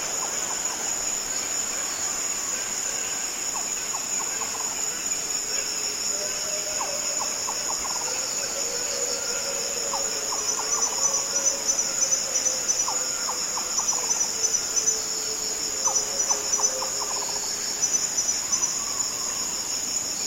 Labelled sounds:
Sulawesi Nightjar (Caprimulgus celebensis)
- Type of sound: song
- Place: Tangkoko Nature Reserve, Sulawesi, Indonesia
- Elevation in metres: 10
- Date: 2013-09-19 18:30